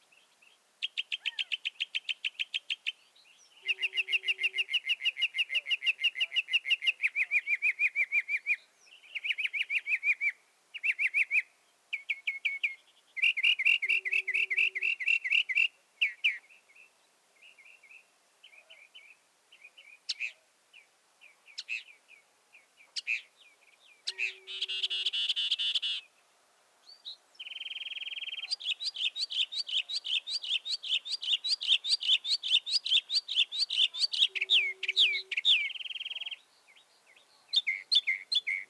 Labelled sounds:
Northern Mockingbird (Mimus polyglottos)
- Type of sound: song